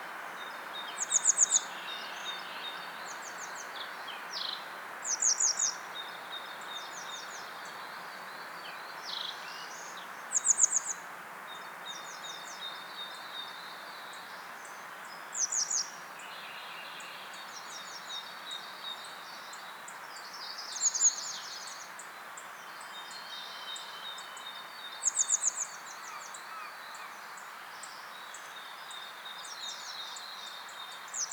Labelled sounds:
Grey Wagtail (Motacilla cinerea)
- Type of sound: song
- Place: Baikal Ringing Station, Tankhoy, Irkutsk, Russian Federation
- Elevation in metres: 440
- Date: 2018-05-28